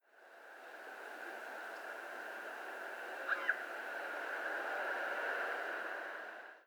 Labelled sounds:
Common Gull (Larus canus)
- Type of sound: flight call
- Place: Tychy Hetmańska (near Tychy), Tychy, śląskie, Poland
- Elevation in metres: 260
- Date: 2019-09-19 20:09